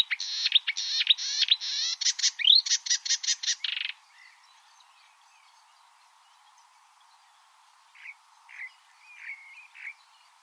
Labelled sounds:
Marsh Warbler (Acrocephalus palustris)
- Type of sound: song